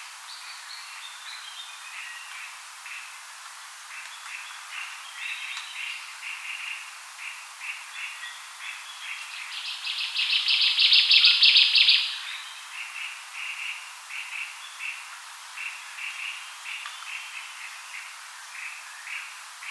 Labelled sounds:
Evergreen Forest Warbler (Bradypterus lopezi)
- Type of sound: song